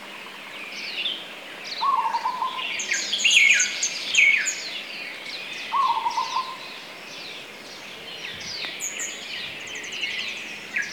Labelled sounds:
Zebra Dove (Geopelia striata)